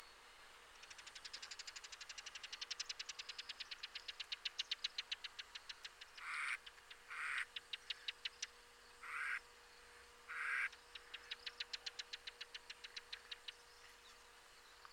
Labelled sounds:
Cactus Wren (Campylorhynchus brunneicapillus)
- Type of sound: call
- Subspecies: brunneicapillus
- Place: Topolobampo, Ahome, Sinaloa, Mexico
- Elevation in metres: 0
- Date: 2019-08-07 06:30